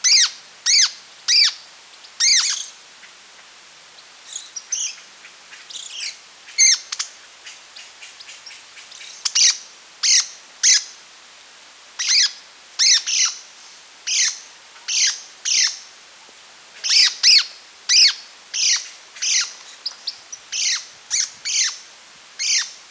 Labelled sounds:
Black-capped Foliage-gleaner (Philydor atricapillus)